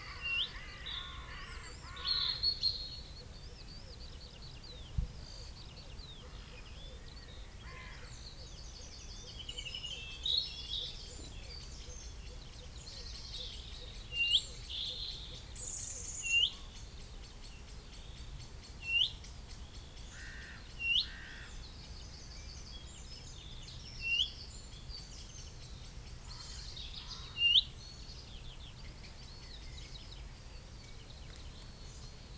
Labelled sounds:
Willow Warbler (Phylloscopus trochilus)